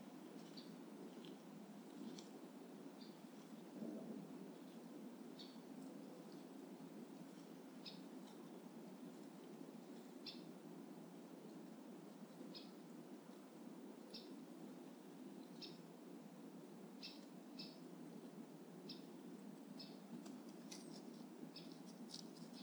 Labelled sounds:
Great Spotted Woodpecker (Dendrocopos major)
- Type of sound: alarm call
- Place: Bobingen / Schwettinger -in Bayern, Germany
- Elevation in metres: 516
- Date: 2018-11-19